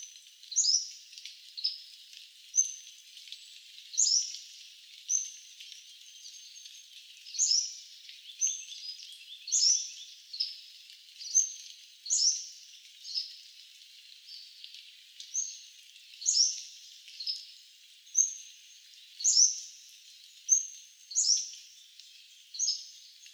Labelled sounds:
Pacific-slope Flycatcher (Empidonax difficilis)